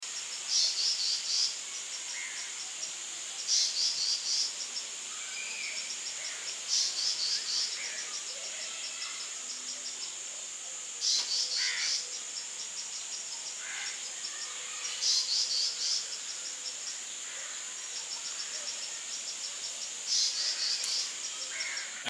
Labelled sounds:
African Paradise Flycatcher (Terpsiphone viridis)
- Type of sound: call
- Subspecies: ungujaensis
- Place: Wete, North Pemba Region, Tanzania
- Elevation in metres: 10
- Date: 2017-10-20 18:15